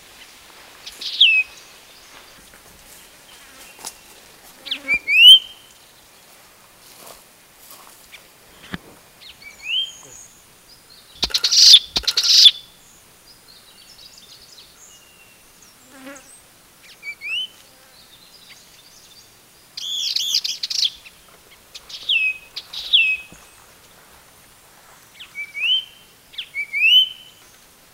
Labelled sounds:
Red-tailed Vanga (Calicalicus madagascariensis)